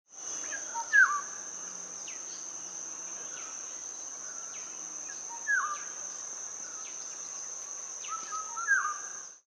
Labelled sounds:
Black-hooded Oriole (Oriolus xanthornus)
- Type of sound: song
- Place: Kitulgala village area, Sri Lanka
- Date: 2016-03-21 8:00